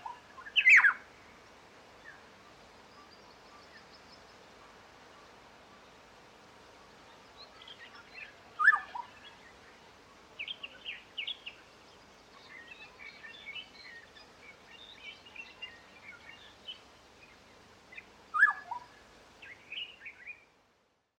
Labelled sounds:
Black-headed Oriole (Oriolus larvatus)
- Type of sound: song